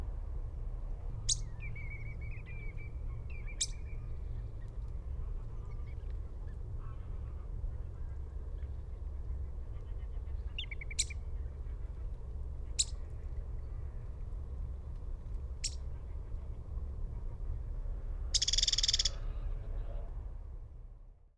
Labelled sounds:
Cetti's Warbler (Cettia cetti)
- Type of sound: alarm call, call
- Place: Kilnsea, East Riding of Yorkshire, England, United Kingdom
- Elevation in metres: 0
- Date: 2021-12-16 08:46
- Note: - Zoom H1 and dodotronic mono microphone with parabolic